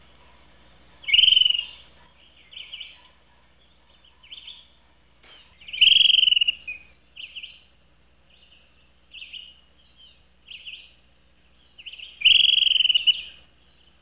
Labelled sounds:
Short-crested Flycatcher (Myiarchus ferox)
- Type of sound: call
- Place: Rio Grande area, Bolivar 100 -, Venezuela
- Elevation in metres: 400
- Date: 1997-12-30 09:00